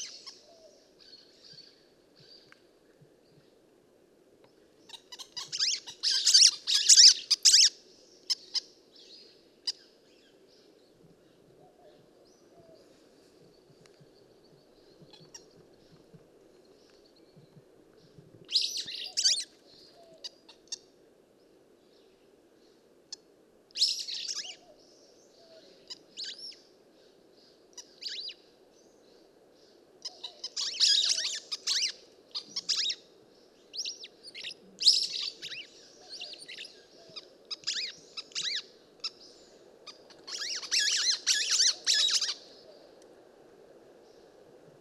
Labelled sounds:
Sulphur-bellied Flycatcher (Myiodynastes luteiventris)
- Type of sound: call